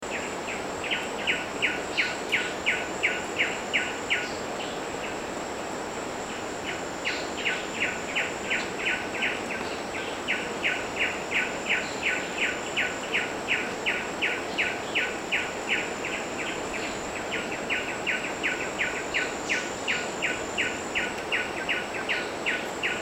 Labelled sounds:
Pin-striped Tit-Babbler (Mixornis gularis)
- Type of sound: song
- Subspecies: gularis
- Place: Perak; Bukit Kinta, Sungai Pacat, Malaysia
- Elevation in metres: 150
- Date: 2009-11-24 07:00